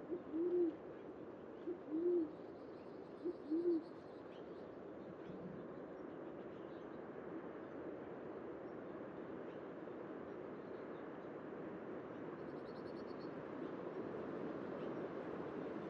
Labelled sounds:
Band-tailed Pigeon (Patagioenas fasciata)